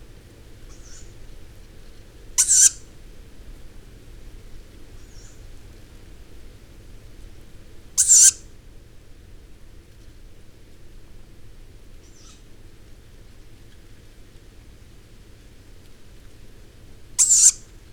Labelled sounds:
Tawny Owl (Strix aluco)
- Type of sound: call